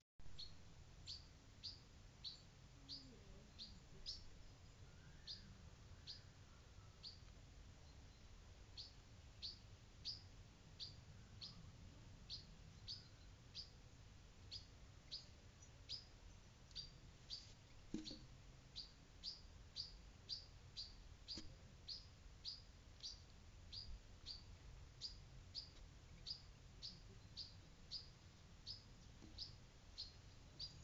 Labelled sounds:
European Pied Flycatcher (Ficedula hypoleuca)
- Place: Aujols, Lot, Occitanie, France
- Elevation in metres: 260
- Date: 2023-08-22 19:30